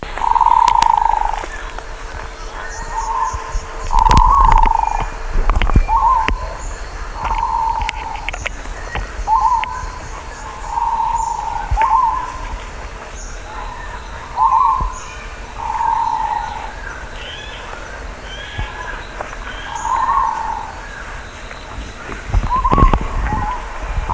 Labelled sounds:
Barred Dove (Geopelia maugeus)
- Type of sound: song
- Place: Komodo Island National Park, Loh Liang, Indonesia
- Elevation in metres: 20
- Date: 1997-08-07